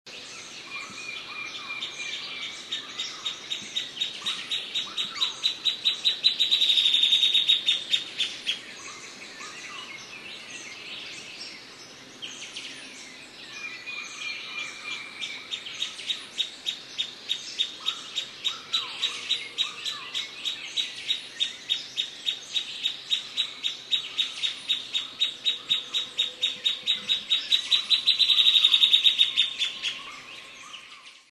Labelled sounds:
Lesser Woodcreeper (Xiphorhynchus fuscus)
- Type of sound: song
- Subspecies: fuscus
- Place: Parque Estadual Intervales. Barra Grande, Brazil
- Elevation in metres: 800
- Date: 2003-10-09 05:45
- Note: Montane secondary forest